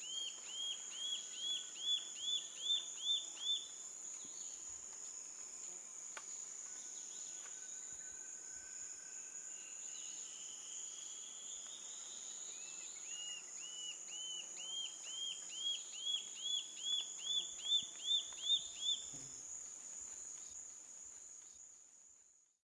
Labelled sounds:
Grey Antwren (Myrmotherula menetriesii)
- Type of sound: song